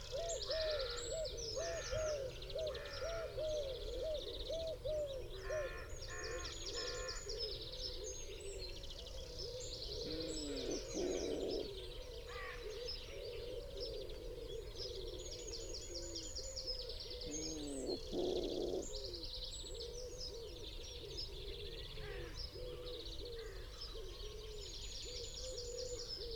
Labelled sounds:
Common Wood Pigeon (Columba palumbus)
- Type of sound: call